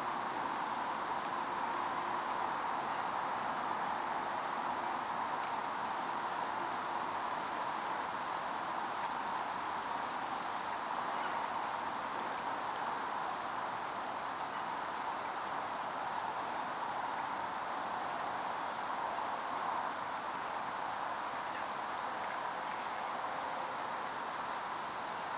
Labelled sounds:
Black-headed Gull (Chroicocephalus ridibundus)